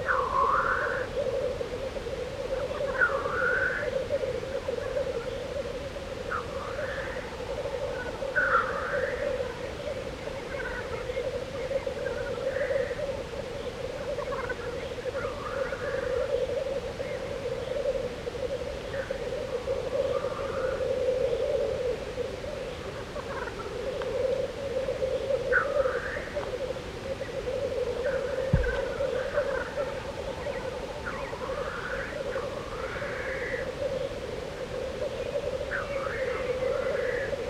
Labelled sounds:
Black Grouse (Lyrurus tetrix)
- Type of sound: song